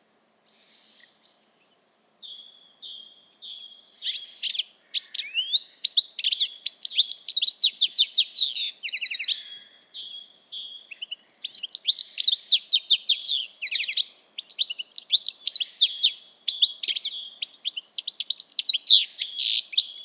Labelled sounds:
European Goldfinch (Carduelis carduelis)
- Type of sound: song